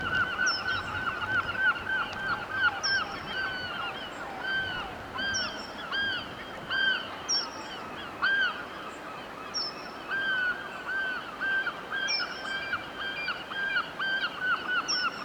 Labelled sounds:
European Herring Gull (Larus argentatus)
- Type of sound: nocturnal flight call
- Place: Île-de-Sein, Finistère, Bretagne, France
- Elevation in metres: 0
- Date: 2020-08-31 00:00